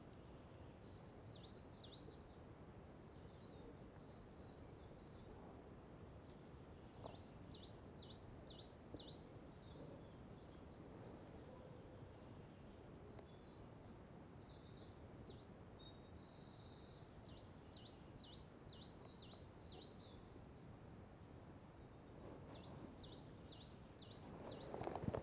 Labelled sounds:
Coal Tit (Periparus ater)
- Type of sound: song